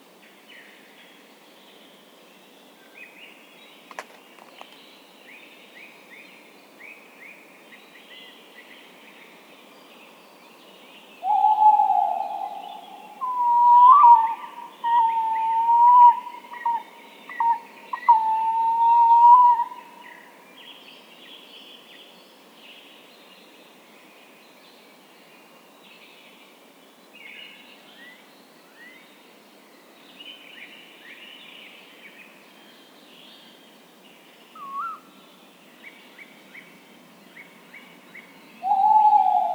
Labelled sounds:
Tawny Owl (Strix aluco)